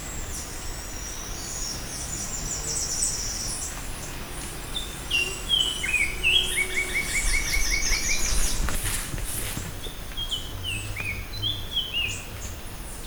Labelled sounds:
Black-thighed Grosbeak (Pheucticus tibialis)
- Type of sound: song